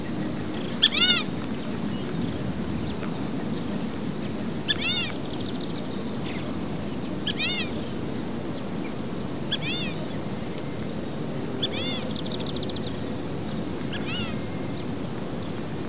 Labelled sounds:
Fulvous Whistling Duck (Dendrocygna bicolor)
- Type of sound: flight call
- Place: Tremembé, São Paulo, Brazil
- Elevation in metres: 550
- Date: 2019-01-16 10:30